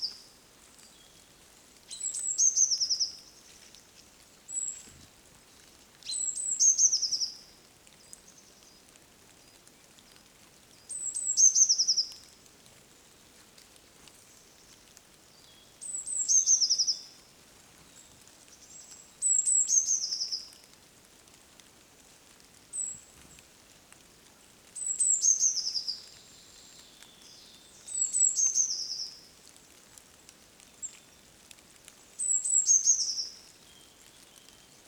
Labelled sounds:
Eurasian Blue Tit (Cyanistes caeruleus)
- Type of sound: song